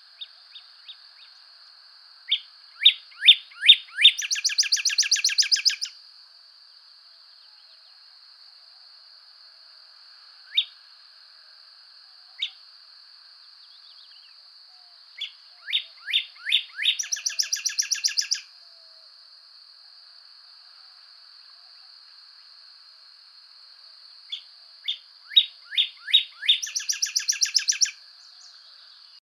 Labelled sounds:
Northern Cardinal (Cardinalis cardinalis)
- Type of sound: song